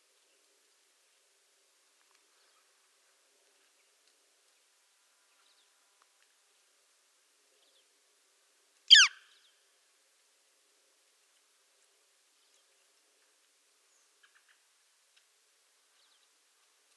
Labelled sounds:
Northern Flicker (Colaptes auratus)
- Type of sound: call